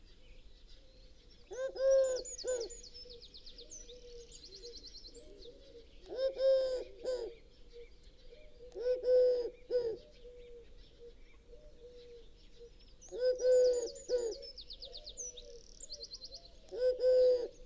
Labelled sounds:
Eurasian Collared Dove (Streptopelia decaocto)
- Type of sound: song
- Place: Ryedale District (near Helperthorpe), North Yorkshire, England, United Kingdom
- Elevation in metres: 80
- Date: 2015-05-07 05:39
- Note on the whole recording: Collared dove song? ... not filtered ... parabolic ... bird on nest